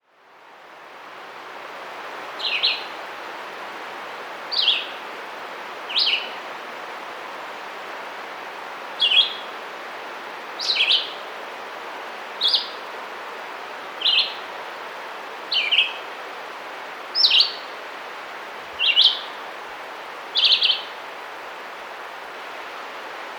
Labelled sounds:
Philadelphia Vireo (Vireo philadelphicus)
- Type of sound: song
- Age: adult
- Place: Grafton Notch State Park, Oxford Co., Maine, United States
- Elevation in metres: 500
- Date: 2017-06-10 10:02
- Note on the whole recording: natural vocalization in hardwood forest by waterfall